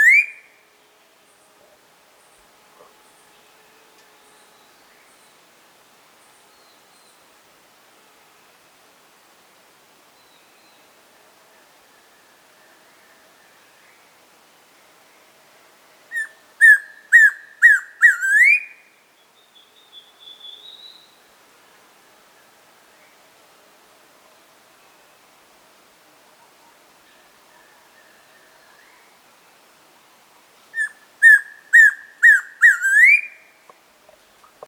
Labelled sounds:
Watkins's Antpitta (Grallaria watkinsi)
- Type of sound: song